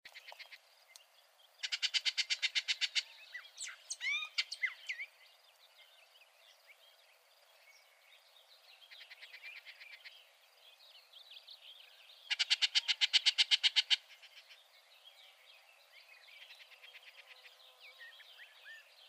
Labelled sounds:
Bullock's Oriole (Icterus bullockii)
- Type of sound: call, dawn song
- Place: Portal, Arizona, United States
- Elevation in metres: 1400
- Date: 2010-06-22 04:53
- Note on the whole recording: 3rd recording of this individual on this date